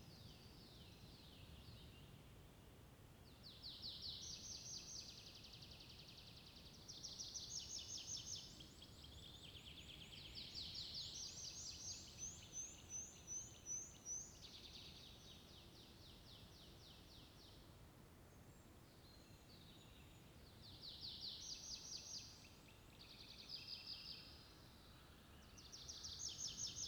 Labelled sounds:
Tree Pipit (Anthus trivialis)
- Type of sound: song